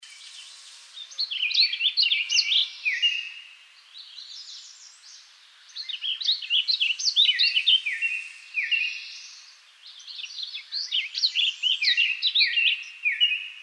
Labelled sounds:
Warbling Vireo (Vireo gilvus)
- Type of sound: song
- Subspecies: swainsoni
- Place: Luyben Mainline Access Road, Liard Highway, British Columbia, Canada
- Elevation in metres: 500
- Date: 2014-06-15 10:38
- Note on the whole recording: Individual No 1 recorded today at this location; includes call and then high, excited song after 0:43 for ten secons and again briefly after 0:58, also calls after 1:16, with a tip flight note faintly after 1:51.3